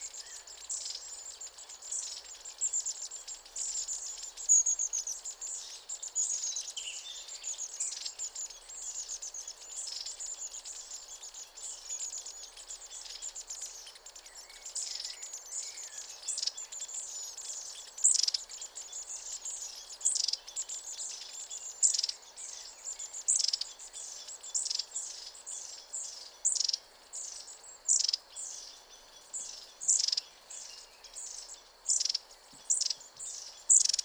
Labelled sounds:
Long-tailed Tit (Aegithalos caudatus)
- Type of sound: call